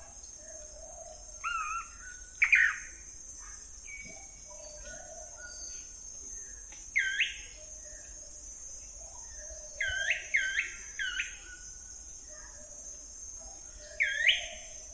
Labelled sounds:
Blue-backed Manakin (Chiroxiphia pareola)